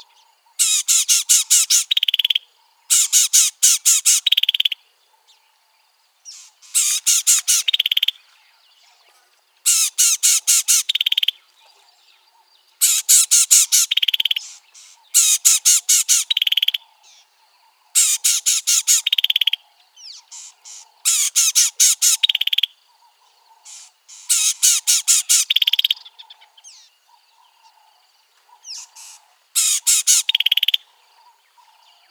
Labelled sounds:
Rattling Cisticola (Cisticola chiniana)
- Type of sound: alarm call
- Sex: male
- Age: adult
- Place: Bela-Bela Local Municipality (near Kgomo-Kgomo), Bosveld, Limpopo, South Africa
- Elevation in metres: 1000
- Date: 2020-12-12 07:30